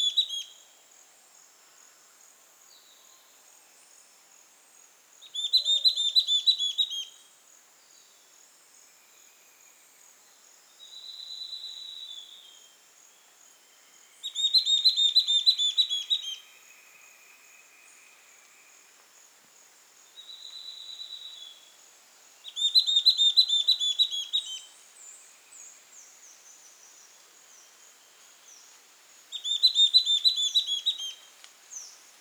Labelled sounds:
Ferruginous-backed Antbird (Myrmoderus ferrugineus)